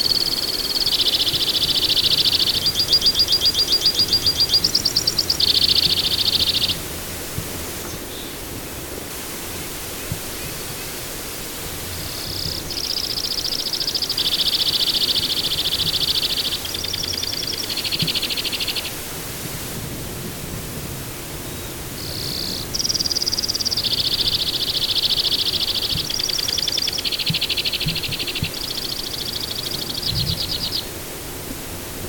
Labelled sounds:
Two-barred Crossbill (Loxia leucoptera)
- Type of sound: song